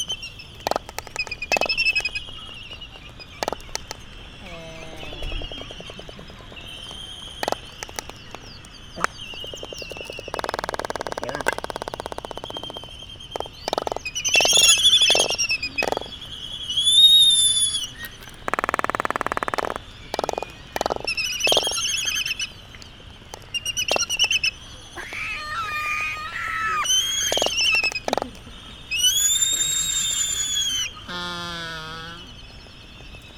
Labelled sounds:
Laysan Albatross (Phoebastria immutabilis)